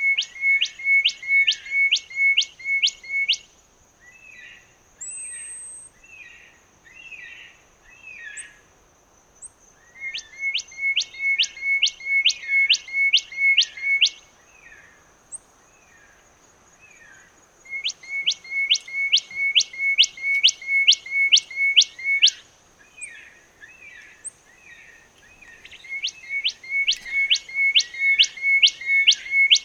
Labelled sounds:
Spotted Quail-thrush (Cinclosoma punctatum)